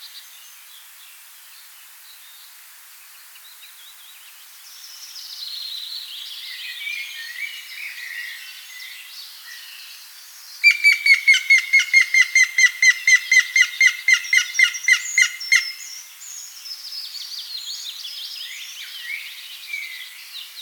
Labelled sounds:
Grey-headed Woodpecker (Picus canus)
- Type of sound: song